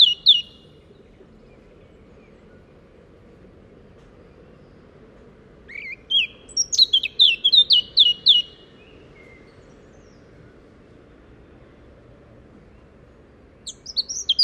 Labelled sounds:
Eurasian Blackcap (Sylvia atricapilla)
- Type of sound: song